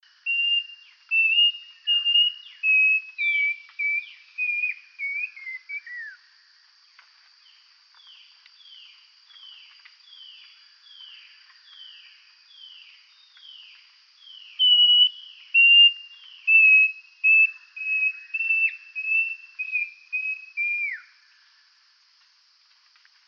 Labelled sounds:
Striated Wren-Babbler (Ptilocichla mindanensis)
- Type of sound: song
- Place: Rajah Sikatuna NP, Bohol, Philippines
- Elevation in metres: 380
- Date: 2016-05-21 06:00